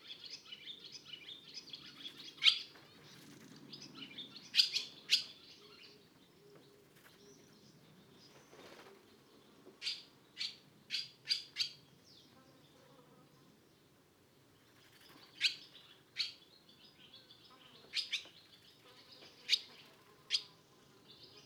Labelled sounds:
Barn Swallow (Hirundo rustica)